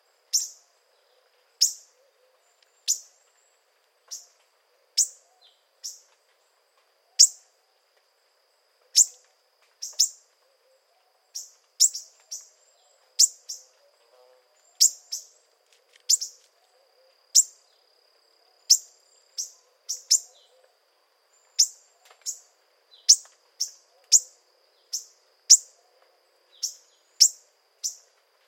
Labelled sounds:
Sulawesi Bush Warbler (Locustella castanea)
- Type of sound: call
- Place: Tomohon Timur, Kota Tomohon, Sulawesi Utara, Indonesia
- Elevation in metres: 1200
- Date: 2017-07-31 06:30